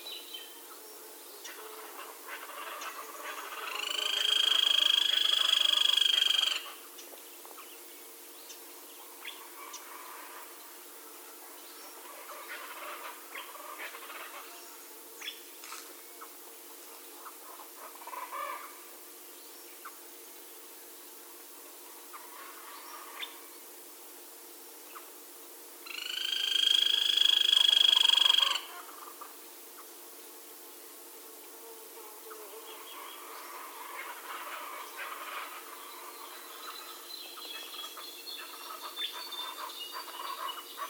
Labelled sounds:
Grey-crowned Woodpecker (Colaptes auricularis)
- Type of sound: song